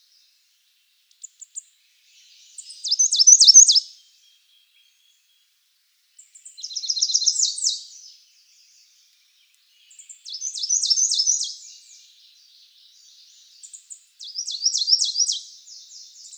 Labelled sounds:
American Redstart (Setophaga ruticilla)
- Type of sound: song